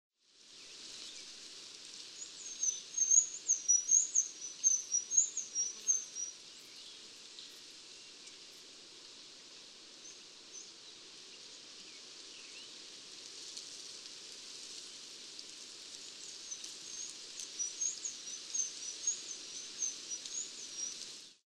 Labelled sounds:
African Spotted Creeper (Salpornis salvadori)
- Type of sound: song
- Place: Escarpment road, Northern Province, Zambia
- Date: 2016-09-15 09:00